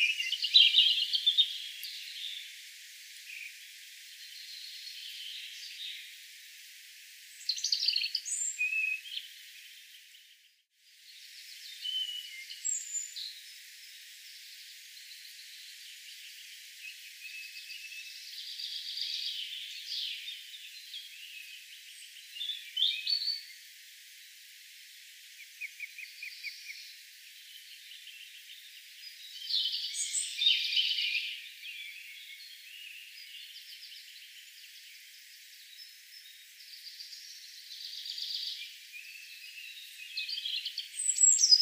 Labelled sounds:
European Robin (Erithacus rubecula)
- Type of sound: song